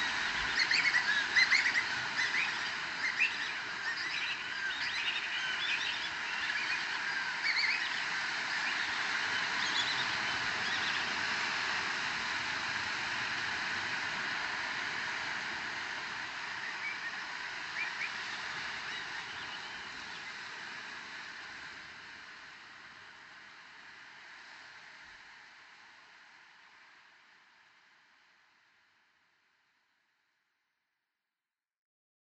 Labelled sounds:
Barolo Shearwater (Puffinus baroli)